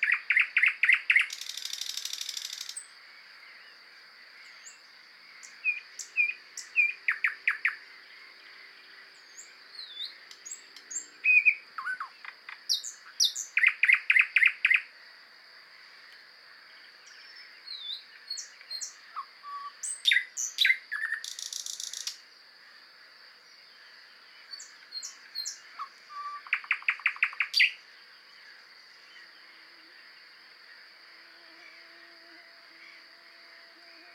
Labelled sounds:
Thrush Nightingale (Luscinia luscinia)
- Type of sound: song